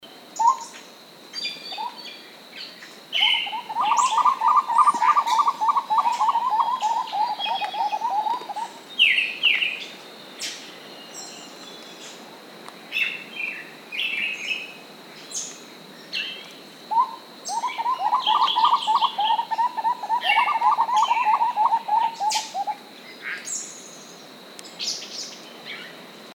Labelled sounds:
Blue-throated Motmot (Aspatha gularis)
- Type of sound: call
- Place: South slope of Volcán Tacaná, Chiapas, Mexico
- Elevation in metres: 1950
- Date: 2009-03-11 17:05
- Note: A pair responding to playback. Photo of one of the same birds: